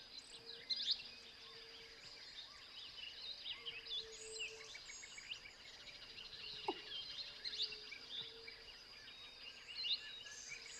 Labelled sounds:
Lesser Roadrunner (Geococcyx velox)
- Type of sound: call